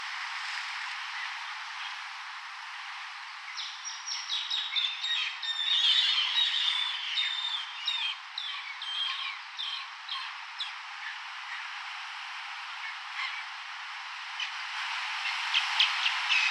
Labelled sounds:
Red-legged Cormorant (Poikilocarbo gaimardi)
- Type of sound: begging call, call, flight call, song
- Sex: female, male
- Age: adult, nestling
- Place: Caleta Chome, Hualpén, Bío Bío, Chile
- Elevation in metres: 10
- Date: 2023-01-13 12:30
- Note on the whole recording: Calls and reclaim were recorded in a small reproductive colony (50 nests) on the Biobío coast. Filter was applied below 800 Hz to filter background wave noise. There is more than one pair calling, some with nestlings